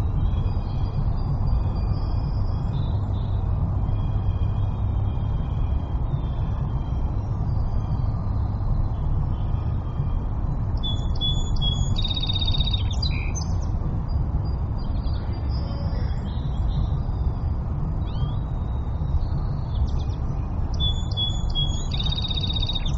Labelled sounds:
Song Sparrow (Melospiza melodia)
- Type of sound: song